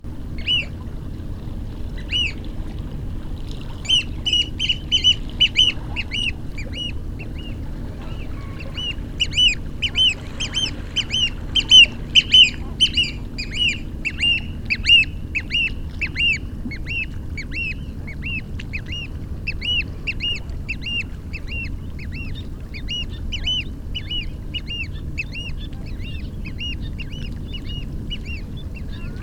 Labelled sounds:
Eurasian Oystercatcher (Haematopus ostralegus)
- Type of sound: call
- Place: Le Lenigo (near Le Croisic), Loire-Atlantique, Pays de la Loire, France
- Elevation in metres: 0
- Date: 2016-07-30 08:30
- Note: Recorded with Tascam DR05 and amplified parabole Wildtronics, mono model - Normalized with Audacity - 44 - LE CROISIC, port - Sea side, flying - 01/08/2016 8h04 AM